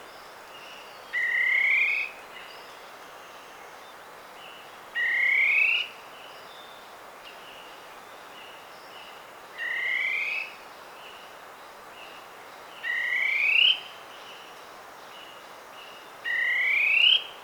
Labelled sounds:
Streaked Wren-Babbler (Gypsophila brevicaudata)